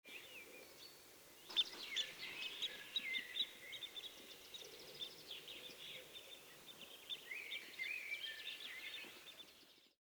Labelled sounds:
Parrot Crossbill (Loxia pytyopsittacus)
- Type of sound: flight call
- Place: Tivedens National Park, Västergötland, Sweden
- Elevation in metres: 170
- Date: 2014-04-05 06:40